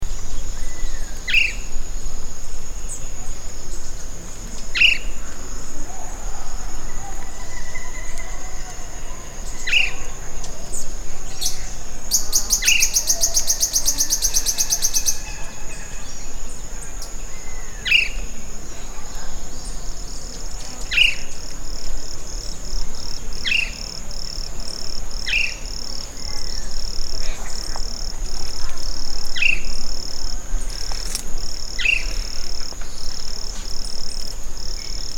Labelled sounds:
Short-crested Flycatcher (Myiarchus ferox)
- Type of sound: song
- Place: Reserva Ecológica de Guapi Açu (REGUA), RJ, Brazil
- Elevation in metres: 30
- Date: 2014-08-18 11:05
- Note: Typical, natural song from bird perched in secondary growth near volunteer grounds. Signal amplified several dB